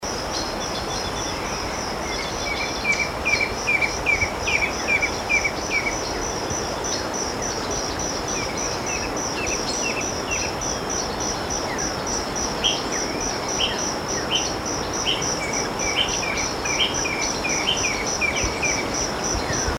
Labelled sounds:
Stripe-chested Antwren (Myrmotherula longicauda)
- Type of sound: duet
- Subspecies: pseudoaustralis
- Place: Zamora-Chinchipe: 5 km N Las Orchideas, Nangaritza Valley, Ecuador
- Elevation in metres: 850
- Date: 2007-04-11 08:50